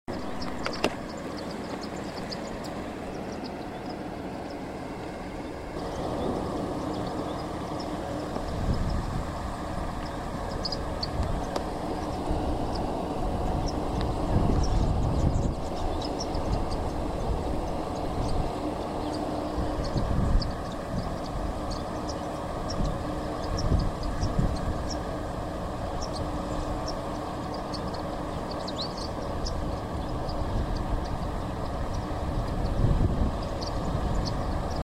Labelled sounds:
African Silverbill (Euodice cantans)
- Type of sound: flight call
- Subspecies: cantans
- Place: Nasia Pond, West Mamprusi, Northern, Ghana
- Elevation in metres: 120
- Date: 2015-04-04 09:00
- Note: Small flock in bushes